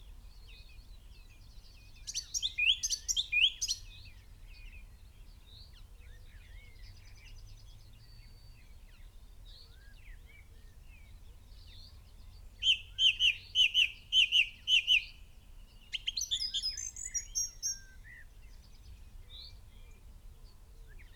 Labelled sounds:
Song Thrush (Turdus philomelos)
- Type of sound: song